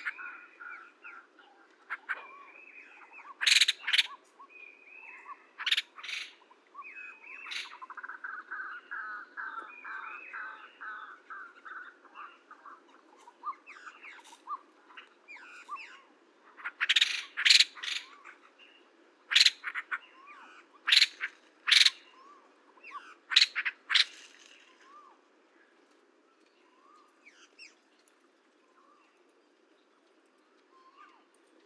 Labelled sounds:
Masked Laughingthrush (Pterorhinus perspicillatus)
- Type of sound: call